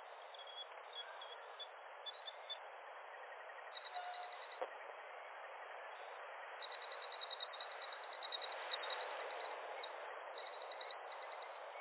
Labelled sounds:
Killdeer (Charadrius vociferus)
- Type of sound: song